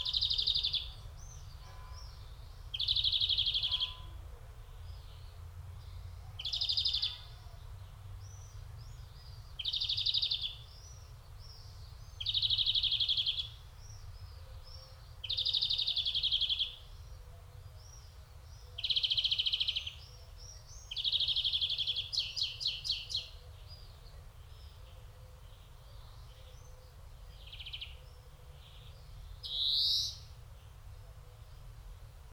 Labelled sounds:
European Greenfinch (Chloris chloris)
- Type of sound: song